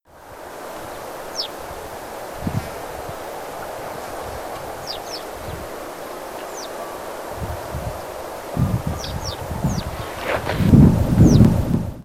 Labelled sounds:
Citrine Wagtail (Motacilla citreola)
- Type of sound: call
- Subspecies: calcarata
- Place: Shey Marshes, India
- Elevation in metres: 3200
- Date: 2014-06-19 13:00